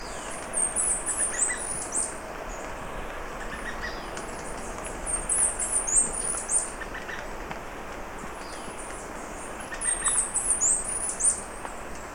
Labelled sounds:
Chestnut-capped Brushfinch (Arremon brunneinucha)
- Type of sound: song
- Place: Colonia Tovar area, Aragua, Venezuela
- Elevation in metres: 1800
- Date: 1997-07-19 06:30
- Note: ID certainty 100%. (Archiv. tape 61 side A track 24 seq. A)